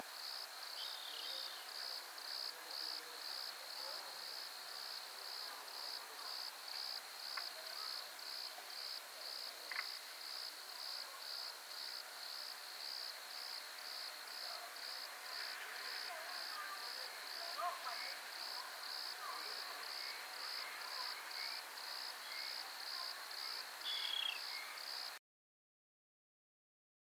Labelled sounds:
Water Rail (Rallus aquaticus)
- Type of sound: nocturnal flight call
- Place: Solsonès (near Solsona), Lleida, Catalunya, Spain
- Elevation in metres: 700
- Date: 2021-06-04 23:30